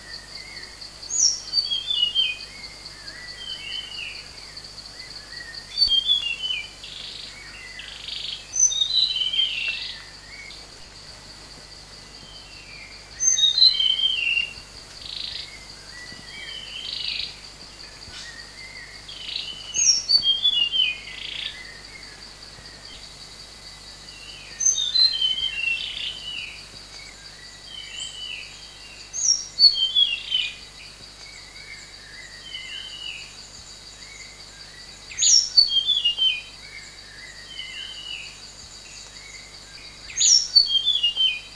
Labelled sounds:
Indochinese Blue Flycatcher (Cyornis sumatrensis)
- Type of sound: song
- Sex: male
- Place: U Trail, Khao Nor Chu Chi, Thailand
- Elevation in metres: 60
- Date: 1988-04-24 08:15
- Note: One male a few m up in trees, in low stature secondary forest with bamboo